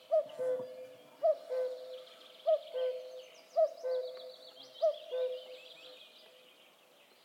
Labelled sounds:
Common Cuckoo (Cuculus canorus)
- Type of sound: song
- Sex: male
- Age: adult
- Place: Stolowe Mts. National Park, kłodzki, Województwo dolnośląskie, Poland
- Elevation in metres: 700
- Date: 2023-06-01 19:20
- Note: boreal forest with a lot dead trees